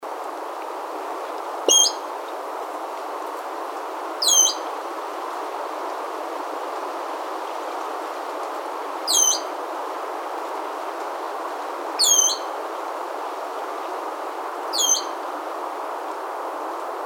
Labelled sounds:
Spot-crowned Woodcreeper (Lepidocolaptes affinis)
- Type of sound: call
- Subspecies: affinis
- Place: La Cumbre, Cerro San Felipe, Oaxaca, Mexico
- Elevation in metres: 3000
- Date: 2009-01-26 15:45
- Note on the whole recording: Response to playback. In oak in pine-oak forest. Single bird, not with flock